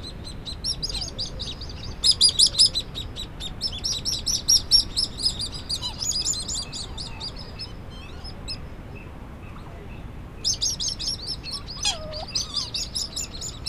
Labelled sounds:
Black-winged Petrel (Pterodroma nigripennis)
- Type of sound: flight call